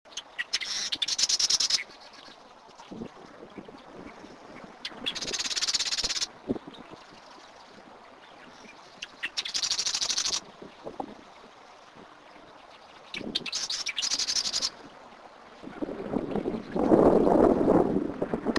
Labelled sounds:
Marsh Wren (Cistothorus palustris)
- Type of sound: song
- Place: Yolo Bypass Wildlife Area, Yolo County, CA, United States
- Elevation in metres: 6
- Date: 2009-03-21 16:30